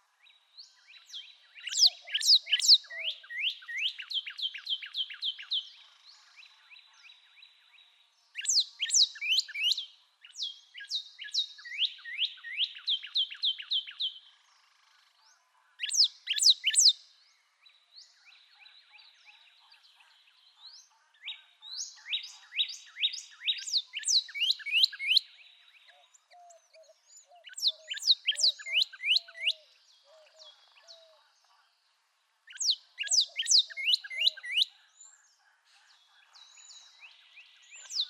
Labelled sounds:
Northern Cardinal (Cardinalis cardinalis)
- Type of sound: song